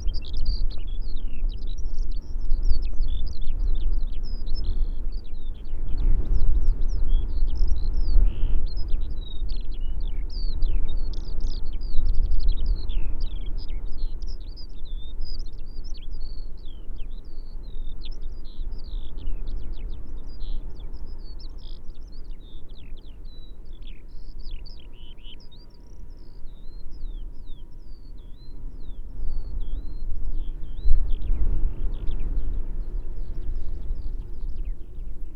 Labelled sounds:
Eurasian Skylark (Alauda arvensis)
- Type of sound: song